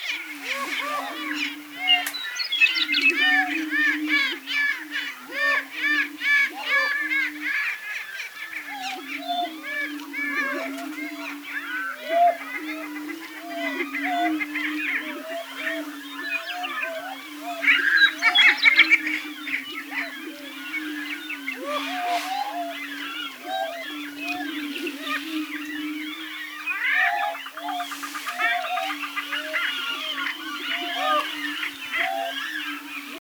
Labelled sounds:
Greater Prairie Chicken (Tympanuchus cupido)